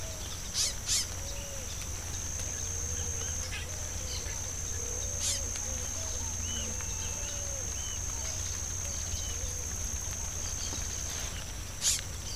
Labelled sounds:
Crimson-fronted Cardinal (Paroaria baeri)
- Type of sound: call
- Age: adult
- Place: Aruanã - GO (near Aruanã), Aruanã, Goiás, Brazil
- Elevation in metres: 260
- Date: 2024-03-21 16:23
- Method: in the hand